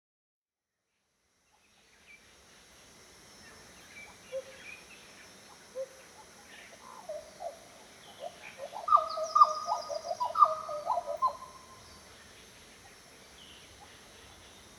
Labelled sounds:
Black Butcherbird (Melloria quoyi)
- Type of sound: song
- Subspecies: rufescens
- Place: Bramston Beach, Cairns Regional, Queensland, Australia
- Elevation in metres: 0
- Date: 2020-01-22 08:00